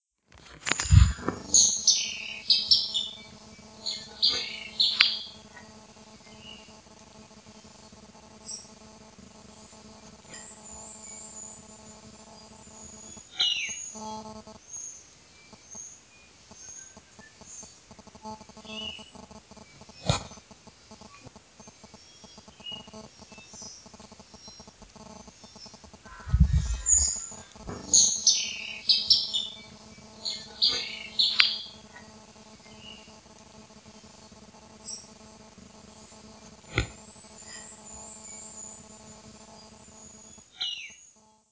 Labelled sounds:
Golden-headed Manakin (Ceratopipra erythrocephala)
- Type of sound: song
- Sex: male
- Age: adult
- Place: Reserva Esmeralda Chinchiná, Caldas, Colombia
- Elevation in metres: 1000
- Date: 2015-05-07 10:12